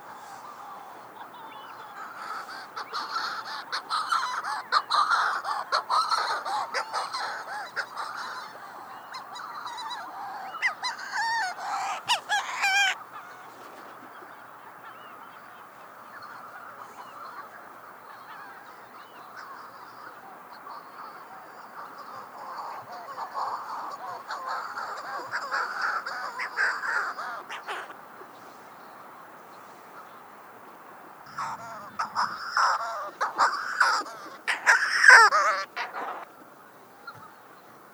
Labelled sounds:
Manx Shearwater (Puffinus puffinus)
- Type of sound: Night flight calling